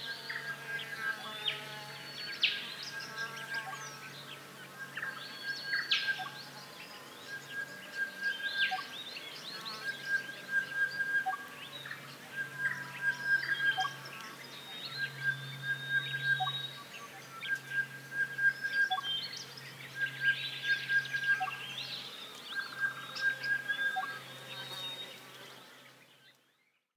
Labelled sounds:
Crested Bellbird (Oreoica gutturalis)
- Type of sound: song